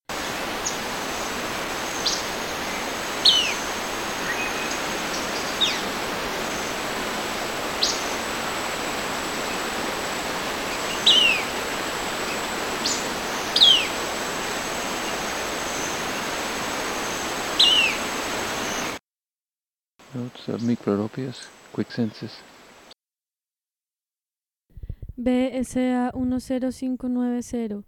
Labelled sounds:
Dot-winged Antwren (Microrhopias quixensis)
- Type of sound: song
- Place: Antioquia, Turbo, PNN Los Katíos, Colombia
- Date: 1990-12-21